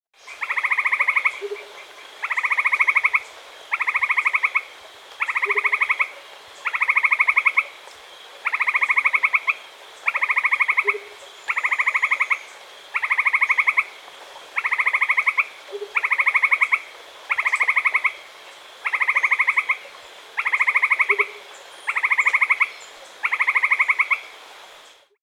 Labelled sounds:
White-crowned Tapaculo (Scytalopus atratus)
- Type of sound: song
- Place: Bosque Bremen, Quindio, Colombia
- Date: 2010-01-03 09:00